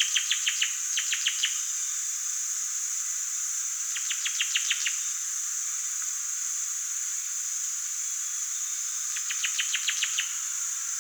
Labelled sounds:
Green-backed Camaroptera (Camaroptera brachyura)
- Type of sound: song